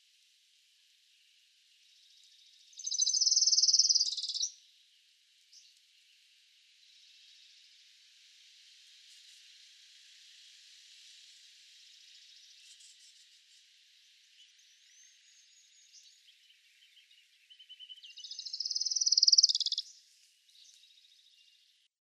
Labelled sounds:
Orange-crowned Warbler (Leiothlypis celata)
- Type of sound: song